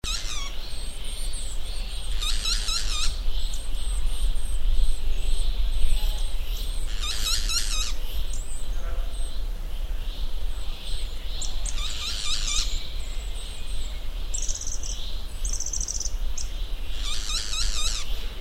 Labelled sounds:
Boat-billed Flycatcher (Megarynchus pitangua)
- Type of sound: song
- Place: Estação Ecológica Mata Preta, Abelardo Luz, Santa Catarina, Brazil
- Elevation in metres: 950
- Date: 2014-02-12 10:00